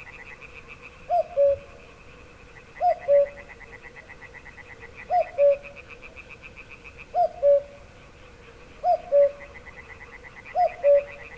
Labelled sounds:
Common Cuckoo (Cuculus canorus)
- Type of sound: song